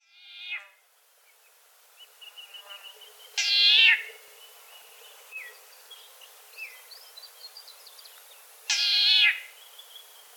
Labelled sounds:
Crimson-breasted Shrike (Laniarius atrococcineus)
- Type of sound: call
- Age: adult
- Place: City of Matlosana (near Klerksdorp), Southern DC, North West, South Africa
- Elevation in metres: 1400
- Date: 2020-11-25 08:30
- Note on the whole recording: Same bird recorded twice, making different call each time. Thick thorn-bushes